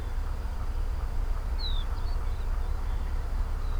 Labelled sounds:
Crested Lark (Galerida cristata)
- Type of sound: flight call
- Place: Mas d'Agon, Camargue, France
- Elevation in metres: 0
- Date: 2023-07-23 09:00